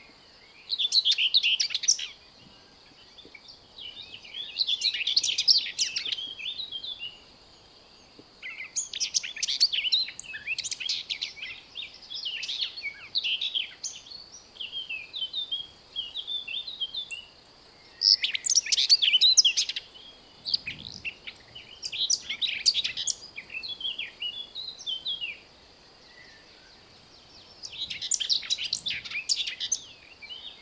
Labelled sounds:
Common Whitethroat (Curruca communis)